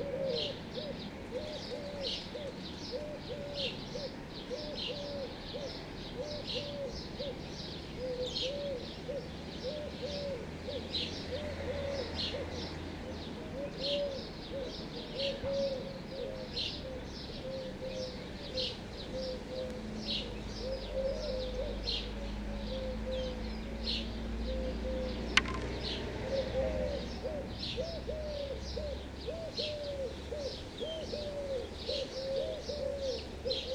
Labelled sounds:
Wood Warbler (Phylloscopus sibilatrix)